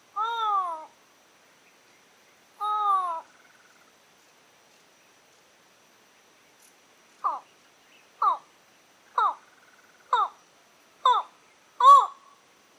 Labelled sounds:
Collared Forest Falcon (Micrastur semitorquatus)
- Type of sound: song